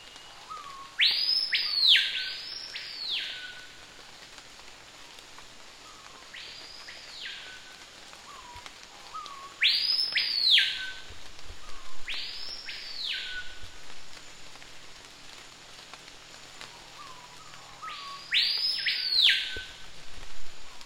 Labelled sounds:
Screaming Piha (Lipaugus vociferans)
- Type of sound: song